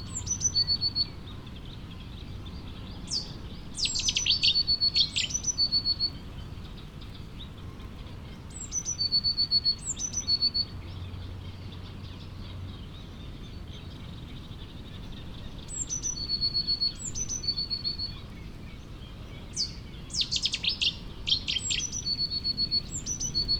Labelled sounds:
Cetti's Warbler (Cettia cetti)
- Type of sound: song